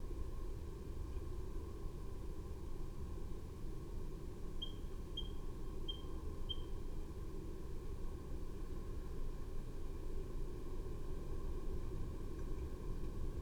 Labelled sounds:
Little Grebe (Tachybaptus ruficollis)
- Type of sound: nocturnal flight call
- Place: Knockabbey, Louth, County Louth, Ireland
- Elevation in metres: 40
- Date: 2023-05-10 01:30